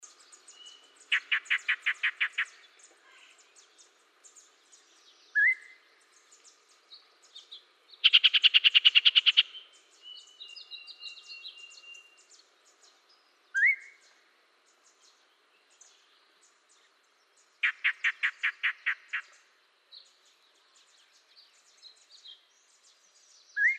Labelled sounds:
Yellow-breasted Chat (Icteria virens)
- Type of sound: song
- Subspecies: auricollis
- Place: San Bernardino National Wildlife Refuge, Cochise County, Arizona, United States
- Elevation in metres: 1100
- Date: 2015-06-07 09:58
- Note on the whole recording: Individual No 4 recorded on this date